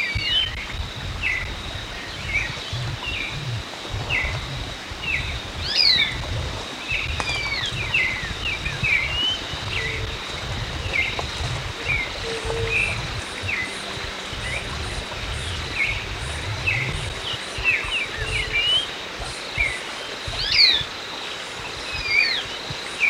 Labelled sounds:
Maranon Spinetail (Synallaxis maranonica)
- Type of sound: call